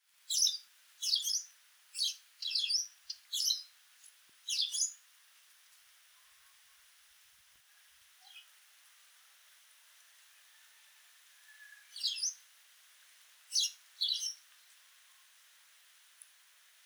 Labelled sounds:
Iago Sparrow (Passer iagoensis)
- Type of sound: call
- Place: Jardim Botanico, Ilhas de Sotavento, Cape Verde
- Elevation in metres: 360
- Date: 2018-03-05 12:00
- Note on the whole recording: Same birds as XC405139